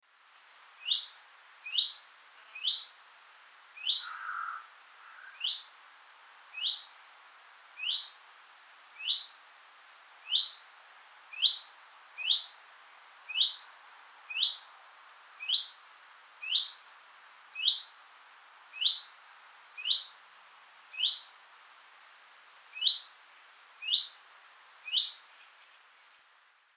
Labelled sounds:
Common Chiffchaff (Phylloscopus collybita)
- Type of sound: call
- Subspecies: collybita
- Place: Domaine des Deux Hêtres, Frameries, Hainaut, Région Wallonne, Belgium
- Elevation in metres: 140
- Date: 2023-07-20 17:00